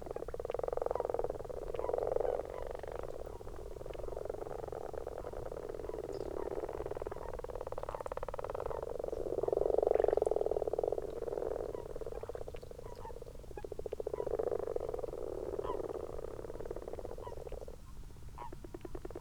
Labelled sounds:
Common Frog (Rana temporaria)
- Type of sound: advertisement call